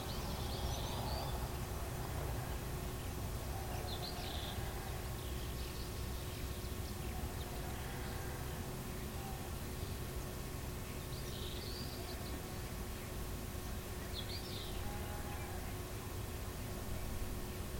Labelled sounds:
Black Redstart (Phoenicurus ochruros)
- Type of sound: song